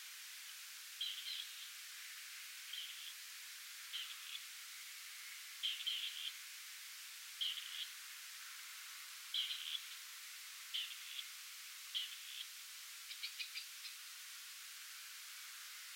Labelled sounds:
Grey Partridge (Perdix perdix)